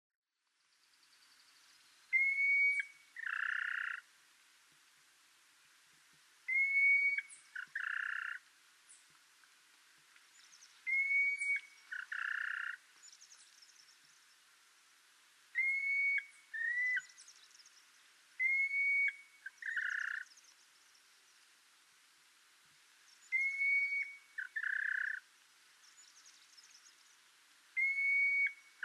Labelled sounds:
Muisca Antpitta (Grallaria rufula)
- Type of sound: call
- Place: Parque Nacional Natural Chingaza, Cundinamarca, Colombia
- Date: 2021-11-25 10:30